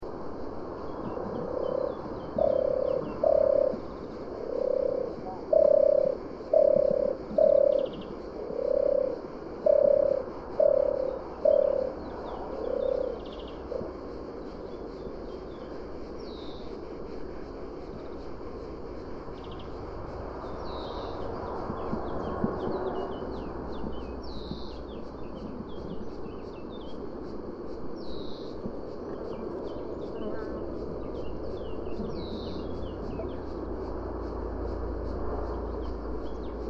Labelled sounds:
European Turtle Dove (Streptopelia turtur)
- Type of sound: song
- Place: Camí del Pilar, Menorca, Illes Balears, Spain
- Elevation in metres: 100
- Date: 2012-07-26 7:45